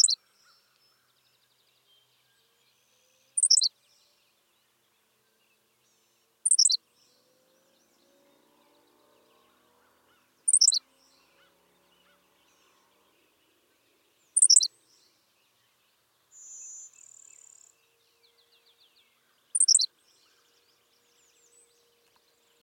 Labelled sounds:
Henslow's Sparrow (Centronyx henslowii)
- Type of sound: song